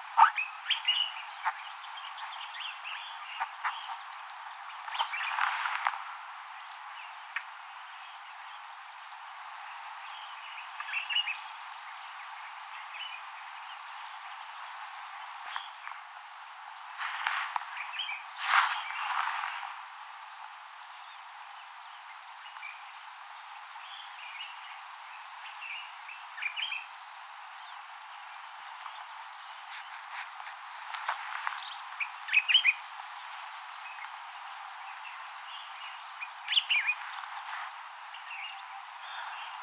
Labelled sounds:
Dark-capped Bulbul (Pycnonotus tricolor)
- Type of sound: call